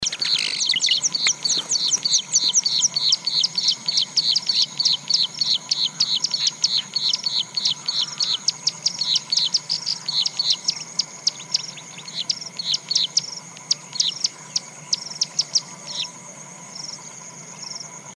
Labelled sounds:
Plain Prinia (Prinia inornata)
- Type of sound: call, song
- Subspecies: herberti
- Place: Phnom Krom Marsh, nr Siem Reap, Cambodia
- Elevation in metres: 10
- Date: 2013-03-13 06:00
- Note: Not entrirely sure about the subspecies. Pair calling in response to playback - in dried out marshland in tall grass